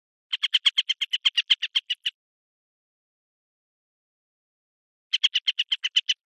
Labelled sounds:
Montagu's Harrier (Circus pygargus)
- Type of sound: alarm call, flight call
- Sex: male
- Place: Powiat łowicki, województwo łódzkie, Poland
- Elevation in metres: 80
- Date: 2018-07-02 11:00